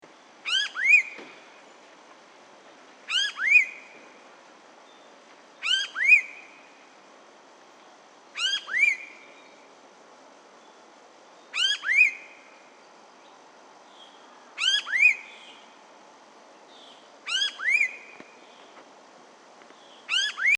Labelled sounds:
Blue-faced Honeyeater (Entomyzon cyanotis)
- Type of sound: call
- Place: Jabiru, West Arnhem Shire, Northern Territory, Australia
- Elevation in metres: 30
- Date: 2016-09-14 06:00
- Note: before dawn in a tree just above a lamppost next to a campsite. Called for 10 minutes